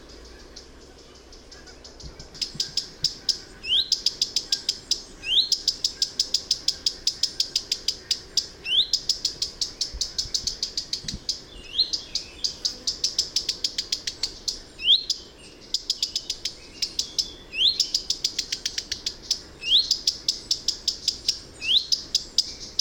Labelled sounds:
Common Redstart (Phoenicurus phoenicurus)
- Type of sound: alarm call
- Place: Elleholm, Blekinge län, Sweden
- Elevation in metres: 0
- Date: 2023-06-18 18:05